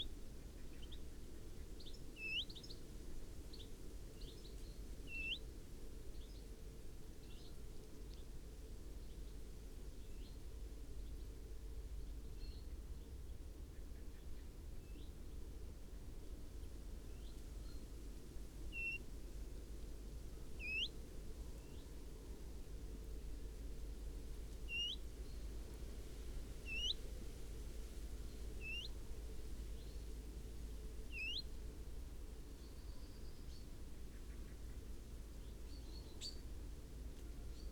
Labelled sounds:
Willow Warbler (Phylloscopus trochilus)
- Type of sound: call
- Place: Ryedale District (near West Heslerton), North Yorkshire, England, United Kingdom
- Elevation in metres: 160
- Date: 2017-08-11 07:10